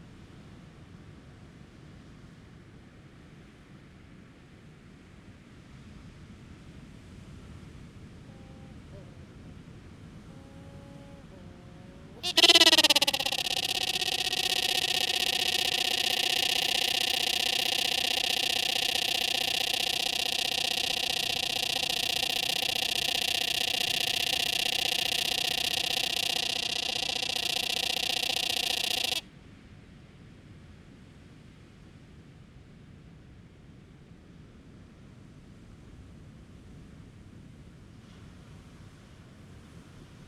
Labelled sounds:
Grey Petrel (Procellaria cinerea)
- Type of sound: song